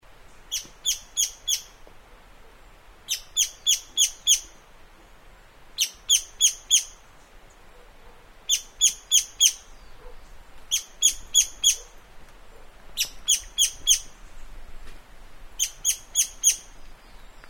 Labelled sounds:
Streak-capped Treehunter (Thripadectes virgaticeps)
- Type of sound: song
- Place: Vereda La Linea, Apia, Risaralda, Colombia
- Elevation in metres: 1985
- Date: 2011-12-07 10:00